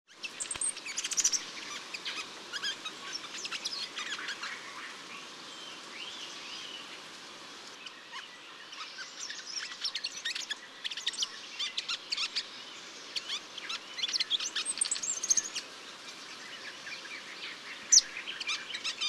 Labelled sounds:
Copper Sunbird (Cinnyris cupreus)
- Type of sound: song
- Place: Kasanka National Park, Northern Province, Zambia
- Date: 2016-09-22 08:00